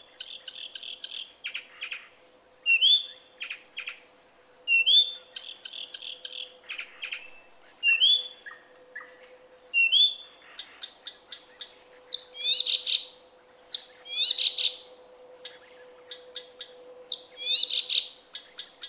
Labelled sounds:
Blyth's Reed Warbler (Acrocephalus dumetorum)